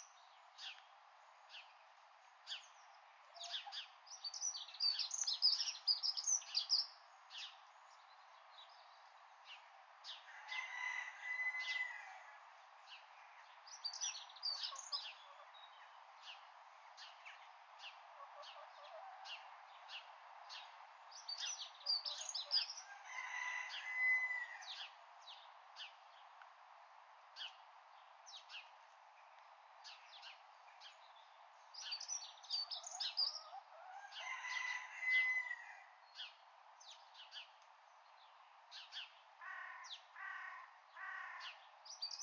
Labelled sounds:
Carrion Crow (Corvus corone)
- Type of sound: call